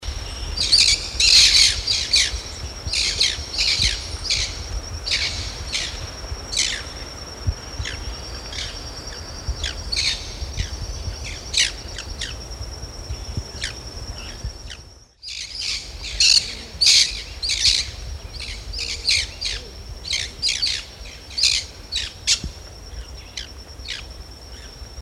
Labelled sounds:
El Oro Parakeet (Pyrrhura orcesi)
- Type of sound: call
- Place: El Oro: Reserva Buenaventura 9 km WNW Piñas, Ecuador
- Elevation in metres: 900
- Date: 2003-03-30 9:30